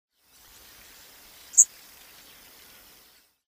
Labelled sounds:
Indigo Bunting (Passerina cyanea)
- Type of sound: flight call
- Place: Viera Wetlands, Florida, United States
- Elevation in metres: 10
- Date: 2017-03-26 09:14
- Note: very poorly seen, not breeding plumaged male